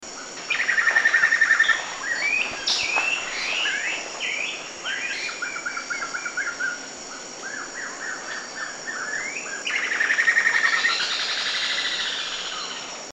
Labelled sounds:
Ashy Woodpecker (Mulleripicus fulvus)
- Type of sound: song
- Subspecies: fulvus
- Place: Toraut, Sulawesi, Indonesia
- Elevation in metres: 240
- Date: 2017-08-10 11:22